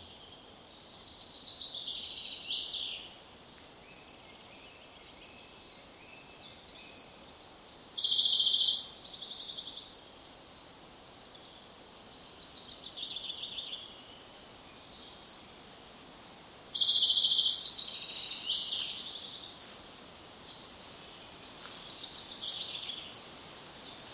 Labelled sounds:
Western Bonelli's Warbler (Phylloscopus bonelli)
- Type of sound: song